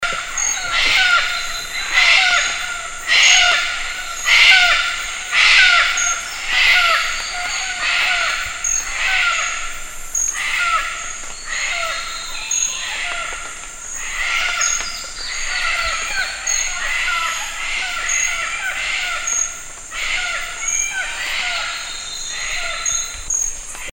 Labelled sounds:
Sulphur-crested Cockatoo (Cacatua galerita)
- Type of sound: call
- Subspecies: triton
- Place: Kwatu Lodge (clearing location), Ketu River (Elevala River tributary), Western Province, Papua New Guinea
- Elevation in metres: 40
- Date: 2015-07-25 08:31